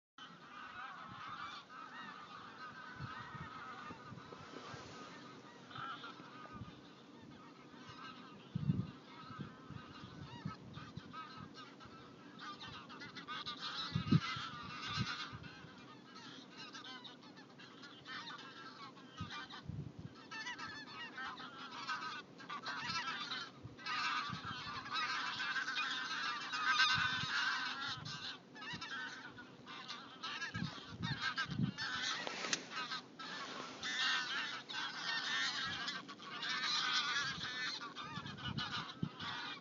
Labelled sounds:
Greylag Goose (Anser anser)
- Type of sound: flight call
- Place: Weisdale, Shetland Islands, Scotland, United Kingdom
- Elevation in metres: 50
- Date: 2019-02-21 10:28
- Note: Unmodified recording of calls given by flock circling over field